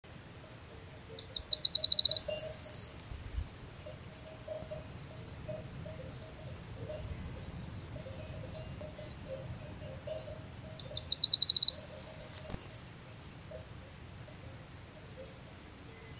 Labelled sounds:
Corn Bunting (Emberiza calandra)
- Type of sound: song
- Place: Castelo Rodrigo, Figueira de Castelo Rodrigo, Guarda, Portugal
- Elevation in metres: 650
- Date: 2018-05-31 16:30